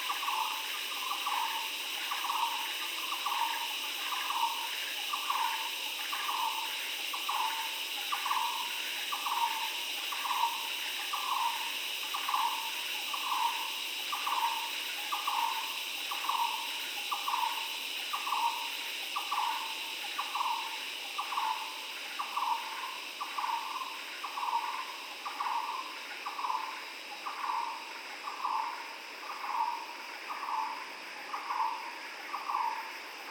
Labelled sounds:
Black-browed Barbet (Psilopogon oorti)
- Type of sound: song